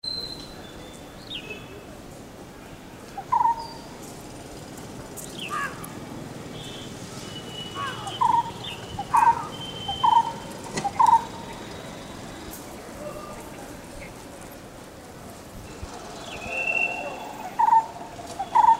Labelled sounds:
Brown-headed Barbet (Psilopogon zeylanicus)
- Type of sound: Song
- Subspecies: inornatus
- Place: Ramada Hotel, Veranasi, Uttar Pradesh, India
- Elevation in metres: 100
- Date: 2011-03-12
- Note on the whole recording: Singing from the tree in the grounds of the hotel, sorry about the car horns